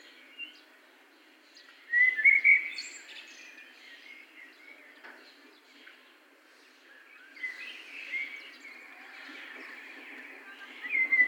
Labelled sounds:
Common Blackbird (Turdus merula)
- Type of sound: song